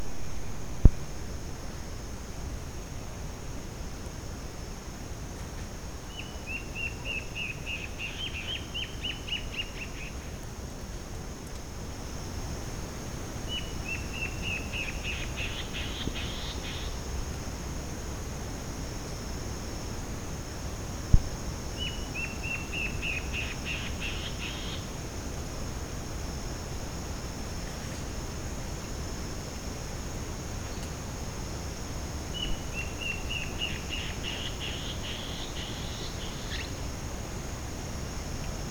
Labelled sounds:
Yellow-breasted Warbling Antbird (Hypocnemis subflava)
- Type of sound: song
- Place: Peru
- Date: 2009-07-30
- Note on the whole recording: track T2235